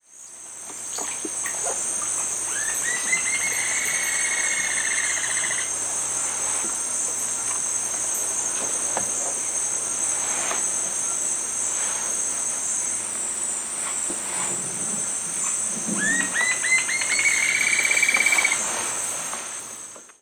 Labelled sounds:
White-chinned Jacamar (Galbula tombacea)
- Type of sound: song
- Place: Sacha Lodge, Sucumbios, Ecuador
- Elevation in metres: 240
- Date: 2019-01-22 17:00
- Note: Tropical rain forest